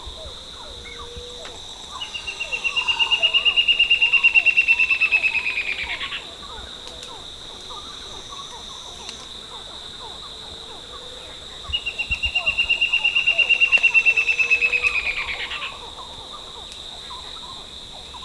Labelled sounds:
White-browed Antbird (Myrmoborus leucophrys)
- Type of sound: song
- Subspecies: leucophrys
- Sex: male
- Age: adult
- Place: Quebrada Upaquihua (Tarapoto) San Martin, Peru
- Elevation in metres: 420
- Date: 2022-11-08 06:30